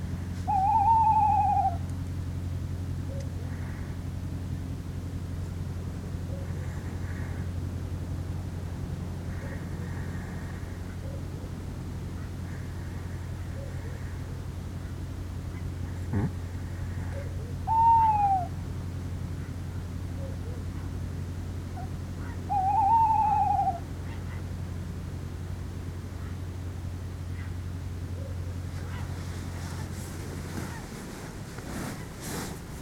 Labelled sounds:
Tawny Owl (Strix aluco)
- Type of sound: song